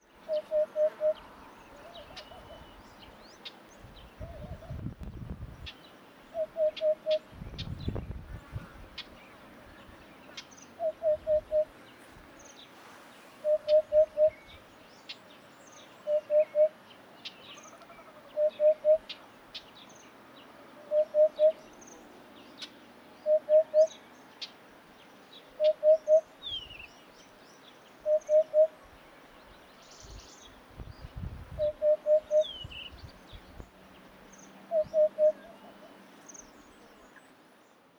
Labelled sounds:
Eurasian Hoopoe (Upupa epops)
- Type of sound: song
- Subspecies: senegalensis
- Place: Gamadji Sare, Podor, Senegal
- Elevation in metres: 10
- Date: 2018-10-05 08:00
- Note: Background "tchaks" probably Western Subalpine Warbler